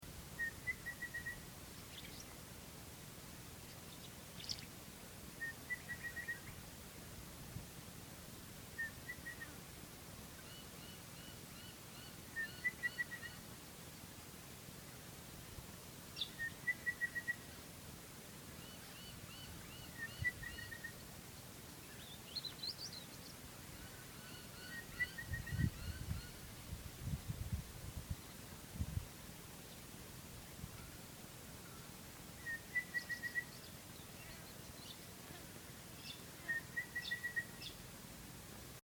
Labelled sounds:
Red-browed Pardalote (Pardalotus rubricatus)
- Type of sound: call
- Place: Pannawonica, Western Australia, Australia
- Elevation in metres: 180
- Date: 2012-09-17 11:17
- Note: Unedited call